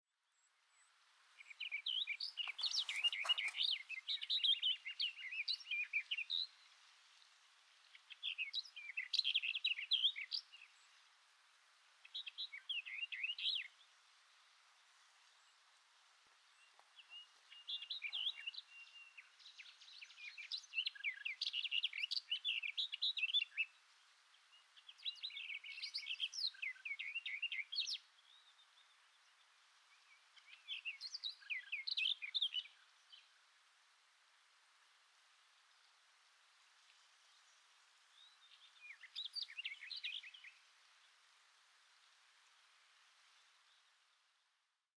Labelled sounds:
Barred Warbler (Curruca nisoria)
- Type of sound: song
- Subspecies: merzbacheri
- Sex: male
- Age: adult
- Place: Rŭshan, Rushon, Gorno-Badakhshan Autonomous Province, Tajikistan
- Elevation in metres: 2000
- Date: 2022-06-19 08:00